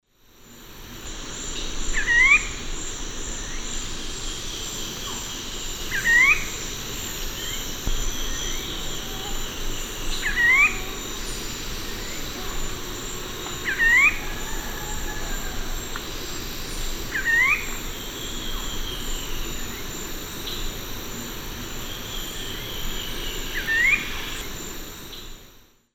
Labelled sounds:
Ruddy Foliage-gleaner (Clibanornis rubiginosus)
- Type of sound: song
- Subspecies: brunnescens
- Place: Napo: Río Hollín 17 road km NE Archidona, Ecuador
- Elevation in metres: 750
- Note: Moore et al. 2013: Bird Sounds of Ecuador DVD Pair (near nest?). Edited